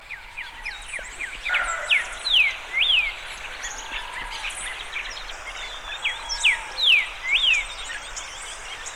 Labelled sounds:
Streaked Saltator (Saltator striatipectus)
- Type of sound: song
- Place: Darien Cana 600 -, Panama
- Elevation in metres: 1700
- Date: 1995-04-15 06:30